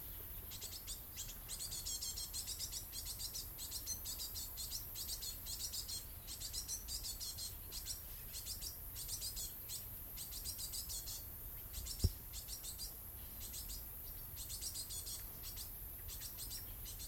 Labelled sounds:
Great Tit (Parus major)
- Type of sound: begging call